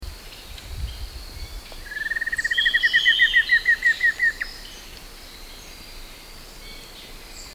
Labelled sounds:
Giant Antshrike (Batara cinerea)
- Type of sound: call
- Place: Boyuibe Road, Bolivia
- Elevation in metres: 800
- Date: 2019-07-09 09:18
- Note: It is like a Buff-throated Woodcreeper but this species is never recorded this far south in Bolivia. We heard this call once in 5 - 20 minutes Please help me out. thanks in advance